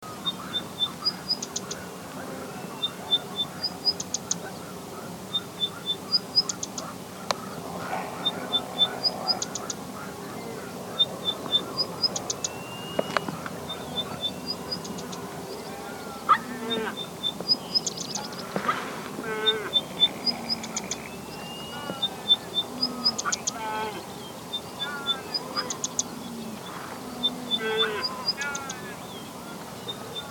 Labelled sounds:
Cloud Cisticola (Cisticola textrix)
- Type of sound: song
- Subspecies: major
- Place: Benfontijn Gamereserve, Lejweleputswa, Free State, South Africa
- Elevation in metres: 1200
- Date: 2013-01-08
- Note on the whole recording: Blue Wildebeest in the background